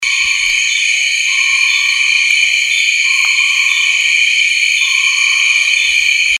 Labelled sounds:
Sjöstedt's Barred Owlet (Glaucidium sjostedti)
- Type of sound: call
- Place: Rengo Camp, Korup National Park, Cameroon
- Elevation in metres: 100
- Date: 2012-03-29